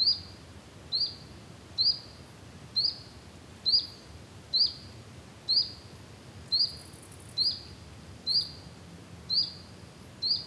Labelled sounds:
Common Chiffchaff (Phylloscopus collybita)